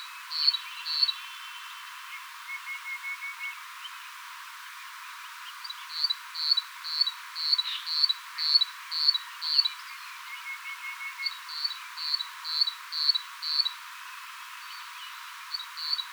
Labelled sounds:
Russet Bush Warbler (Locustella mandelli)
- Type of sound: song